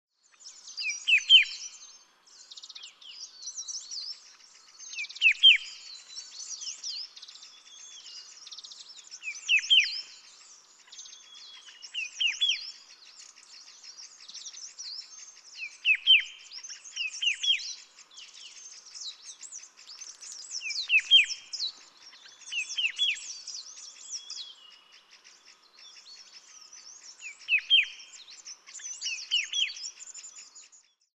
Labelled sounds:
Himalayan Shrike-babbler (Pteruthius ripleyi)